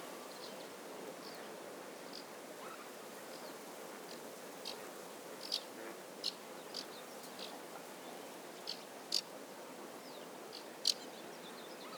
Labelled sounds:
Rock Martin (Ptyonoprogne fuligula)
- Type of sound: flight call